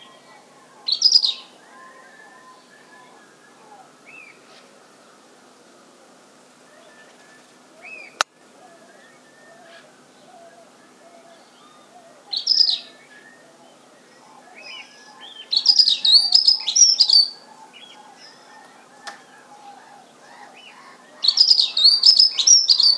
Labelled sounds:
Dunnock (Prunella modularis)